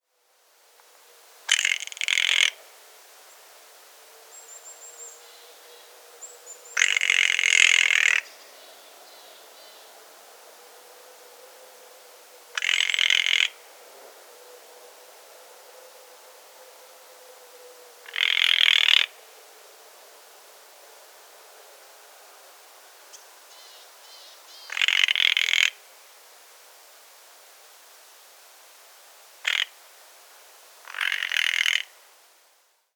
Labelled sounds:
Spotted Nutcracker (Nucifraga caryocatactes)
- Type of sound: call
- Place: Levanger, Nord-Trøndelag, Norway
- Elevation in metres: 280
- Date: 2015-07-22 07:00